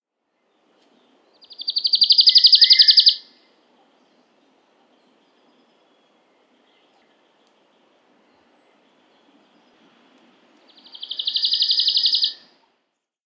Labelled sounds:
Sikkim Treecreeper (Certhia discolor)
- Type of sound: call
- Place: Pelling, West Sikkim, Sikkim, India
- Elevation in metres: 1300
- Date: 2022-06-23 17:30